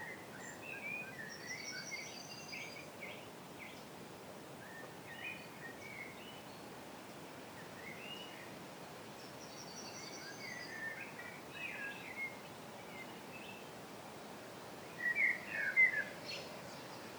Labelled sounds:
Common Blackbird (Turdus merula)
- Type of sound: song